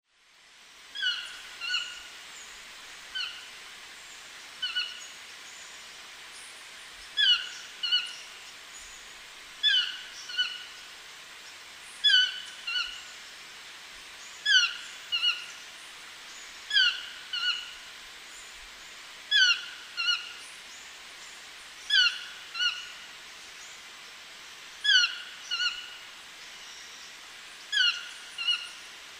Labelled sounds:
Yellow-throated Toucan (Ramphastos ambiguus)
- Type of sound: call
- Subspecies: swainsonii
- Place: Km 85 Finca 'El Mirador', La guayacana, Tumaco, Nariño, Colombia
- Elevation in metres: 146
- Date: 2008-10-06 14:51
- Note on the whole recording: Record in humid woodland edge, natural record